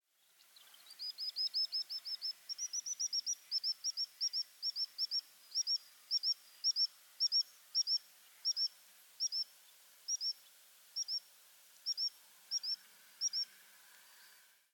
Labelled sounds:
Common Sandpiper (Actitis hypoleucos)
- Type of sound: call, flight call
- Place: Pawlowice, Vistula River, Gmina Stężyca, Lublin Voivodeship, Ryki County, Poland
- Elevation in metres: 110
- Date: 2023-08-19 19:00